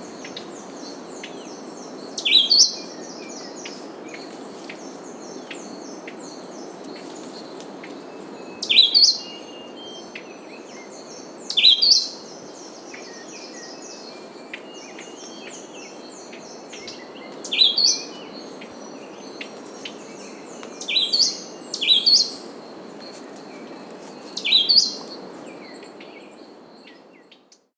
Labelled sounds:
Grey-breasted Wood Wren (Henicorhina leucophrys)
- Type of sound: song